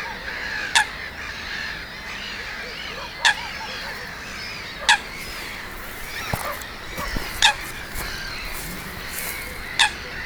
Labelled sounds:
Eurasian Coot (Fulica atra)